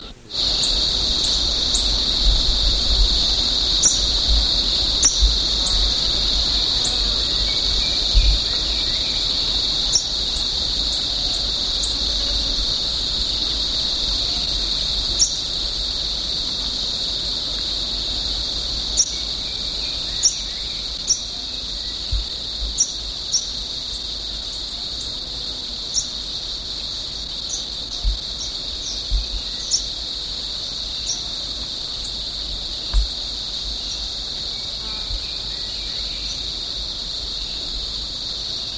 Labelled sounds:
Grand Rhabdornis (Rhabdornis grandis)
- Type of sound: call
- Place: Luzon, Cagayan Province, Isabella, Sierra Madre Mts., Mt. Hamut, Philippines
- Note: Previously published on AVoCet as AV5577. Certainty: 100%. ID determined by: seen. GPS: Xeno-canto. Recorded May 22-23, 1997